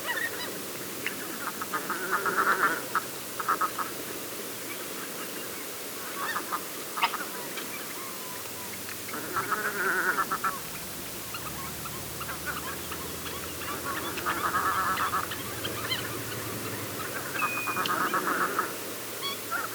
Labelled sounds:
Pink-footed Goose (Anser brachyrhynchus)